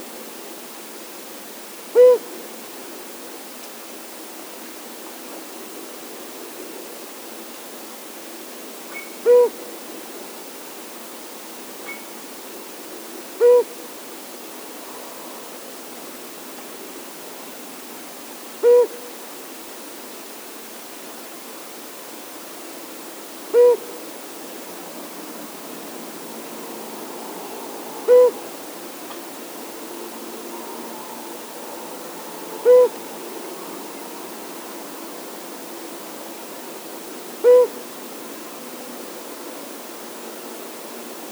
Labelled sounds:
Flammulated Owl (Psiloscops flammeolus)
- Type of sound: song